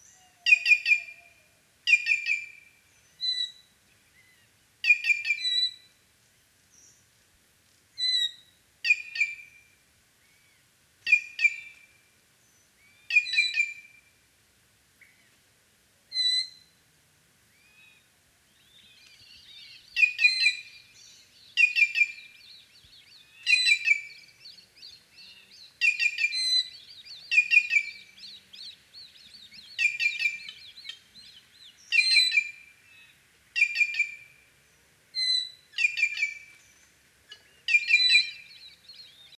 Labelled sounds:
White-naped Jay (Cyanocorax cyanopogon)